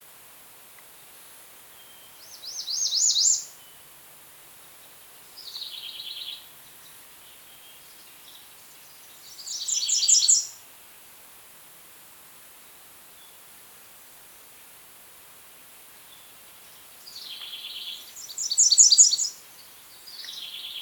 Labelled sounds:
American Redstart (Setophaga ruticilla)
- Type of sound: song
- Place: Murphy-Hanrehan Park Reserve, Dakota, Minnesota, United States
- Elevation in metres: 280
- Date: 2011-05-28 12:38